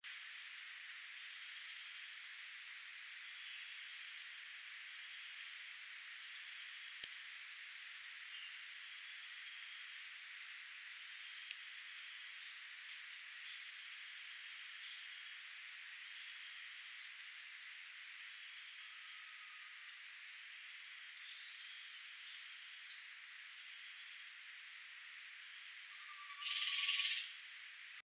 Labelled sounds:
Pygmy Cupwing (Pnoepyga pusilla)
- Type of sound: song
- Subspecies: rufa
- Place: Gunung Gede National Park, Java, Indonesia
- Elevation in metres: 1400
- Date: 2009-06-08